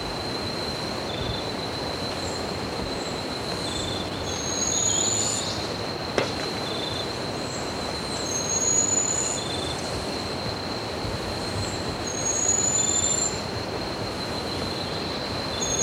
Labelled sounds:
Black-streaked Puffbird (Malacoptila fulvogularis)
- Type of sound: song